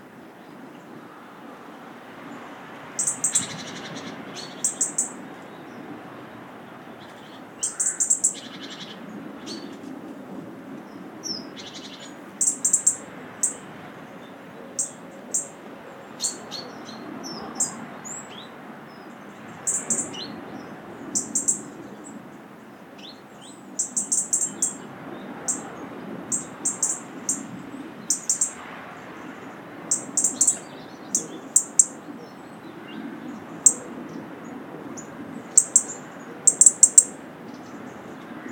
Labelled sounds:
European Robin (Erithacus rubecula)
- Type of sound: call